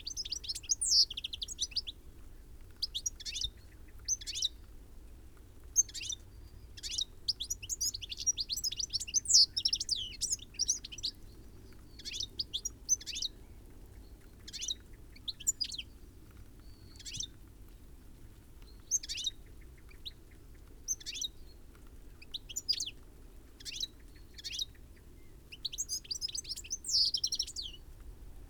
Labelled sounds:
European Goldfinch (Carduelis carduelis)
- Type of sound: song